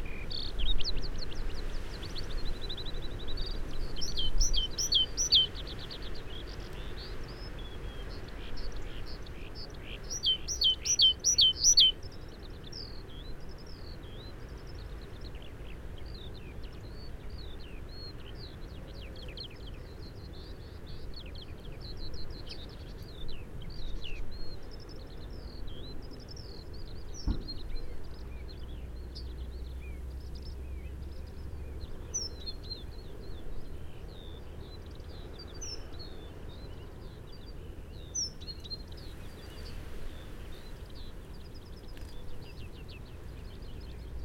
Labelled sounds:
Great Tit (Parus major)